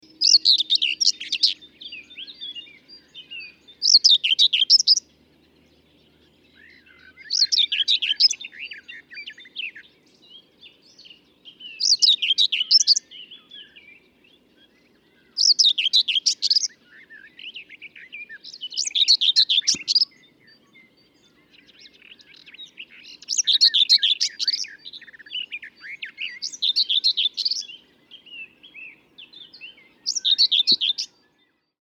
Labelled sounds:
Common Whitethroat (Curruca communis)
- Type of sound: song
- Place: Petit-Noir, Jura, Bourgogne Franche-Comté, France
- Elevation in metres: 180
- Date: 2017-05-10 06:00